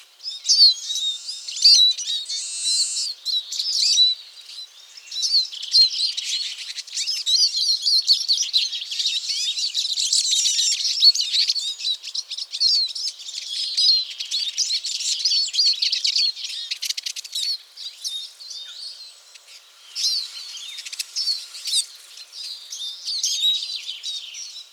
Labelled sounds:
Eurasian Siskin (Spinus spinus)
- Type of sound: call, flight call, song
- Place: Włodawa (near Żłobek), włodawski, lubelskie, Poland
- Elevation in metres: 160
- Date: 2019-03-21 09:00